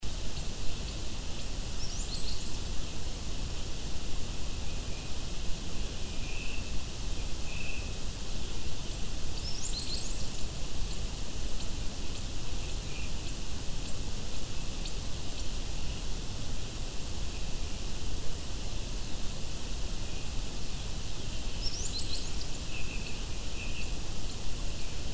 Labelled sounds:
Rusty Flowerpiercer (Diglossa sittoides)
- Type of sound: song
- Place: Instituto Humboldt (Claustro San Agustin), Villa de Leyva, Boyaca, Colombia
- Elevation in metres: 2100
- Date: 2000-08-05